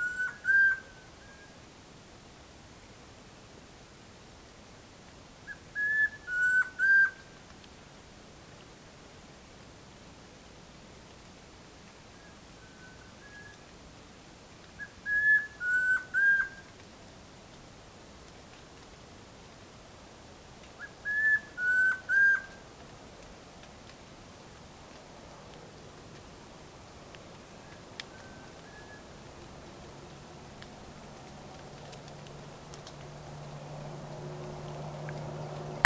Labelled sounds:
Chestnut-crowned Antpitta (Grallaria ruficapilla)
- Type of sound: song